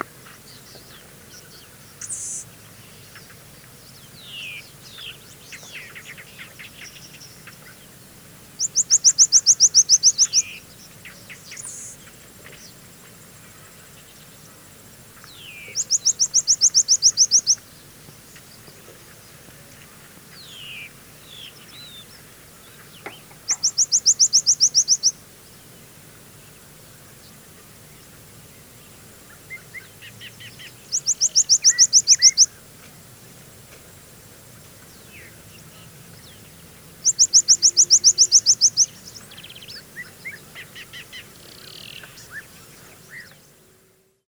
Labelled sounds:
White-browed Gnatcatcher (Polioptila bilineata)
- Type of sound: song